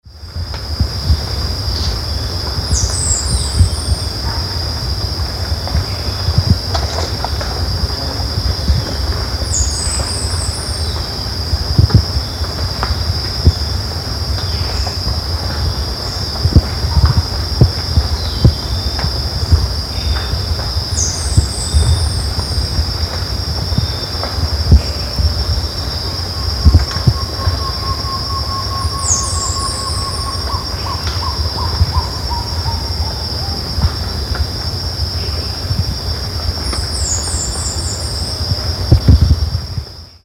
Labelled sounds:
Orange-billed Sparrow (Arremon aurantiirostris)
- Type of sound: song
- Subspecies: spectabilis
- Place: Morona-Santiago: e-slope Cord. de Cutucú: Uuntsuants, Ecuador
- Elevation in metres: 1000
- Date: 2002-01-28 08:30